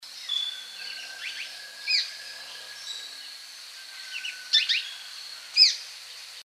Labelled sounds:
Silvery-flanked Antwren (Myrmotherula luctuosa)
- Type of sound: call
- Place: Parque Nacional do Monte Pascoal, Porto Seguro, Bahia, Brazil
- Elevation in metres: 160
- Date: 2012-07-17 15:30